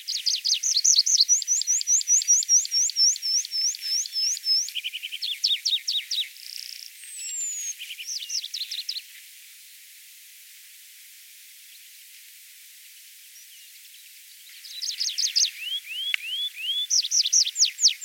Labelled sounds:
Tree Pipit (Anthus trivialis)
- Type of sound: song